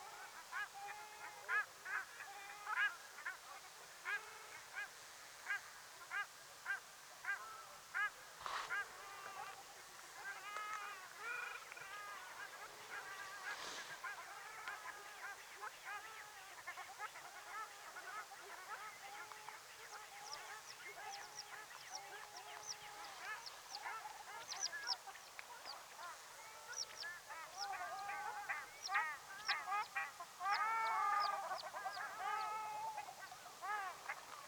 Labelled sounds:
Ruddy Shelduck (Tadorna ferruginea)